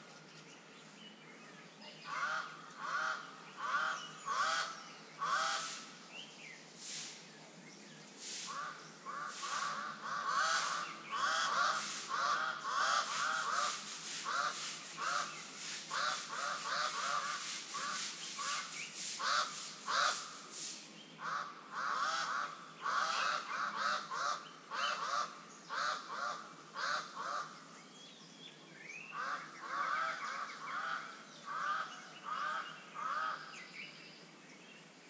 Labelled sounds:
Pied Crow (Corvus albus)